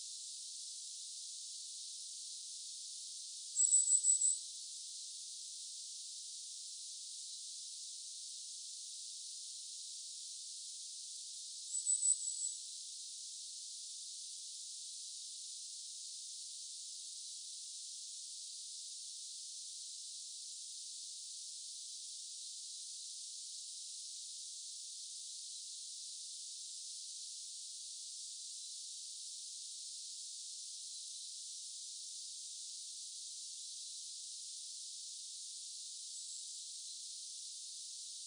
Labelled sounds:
Goldcrest (Regulus regulus)
- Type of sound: call